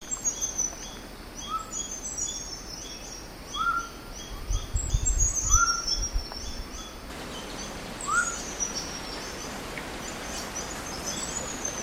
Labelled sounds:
Whitehead's Trogon (Harpactes whiteheadi)
- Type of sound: song
- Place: Mount Kinabalu, Silau Silau Trail, Sabah, Borneo, Malaysia
- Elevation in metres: 1600
- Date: 2022-08-29 11:00